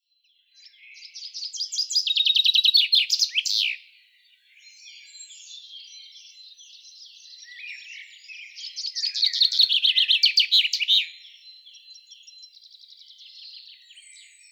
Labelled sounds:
Common Chaffinch (Fringilla coelebs)
- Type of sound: song
- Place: Essen-Werden, Ruhrgebiet, Nordrhein-Westfalen, Germany
- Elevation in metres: 90
- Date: 2017-05-01 05:47